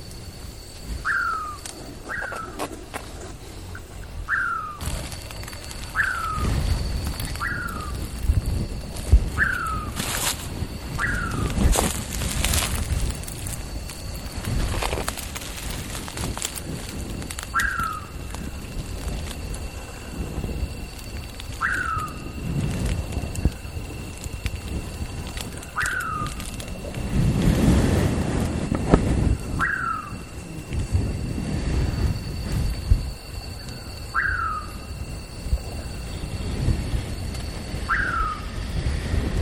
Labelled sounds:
Ocellated Poorwill (Nyctiphrynus ocellatus)
- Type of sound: song